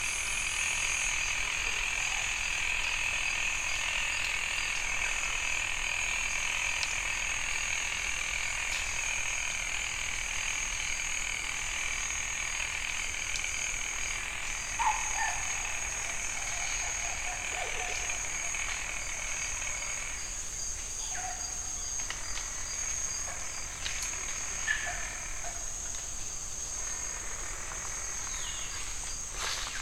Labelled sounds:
Cinnamon-rumped Foliage-gleaner (Philydor pyrrhodes)
- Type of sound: rattle